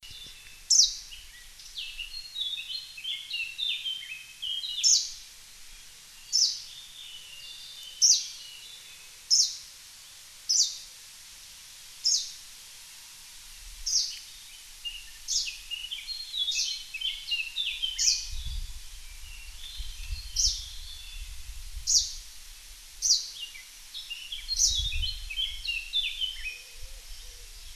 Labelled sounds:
Greenish Warbler (Phylloscopus trochiloides)
- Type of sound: call
- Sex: male
- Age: adult
- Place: Ogród Botaniczny Uniwersytetu Marii Curie-Skłodowskiej (near Lublin), Lublin, Lubelskie, Poland
- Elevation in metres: 200
- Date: 2020-07-18 08:30
- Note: adult male ..... by himself , although i had seen an adult bird feeding at least 2 juvs about a week earlier